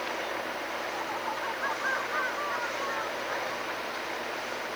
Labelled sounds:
Red-fronted Coot (Fulica rufifrons)
- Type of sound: duet
- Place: Reserva Ecológica Costanera Sur, Capital Federal, Buenos Aires, Argentina
- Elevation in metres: 10
- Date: 1995-01-02 8:46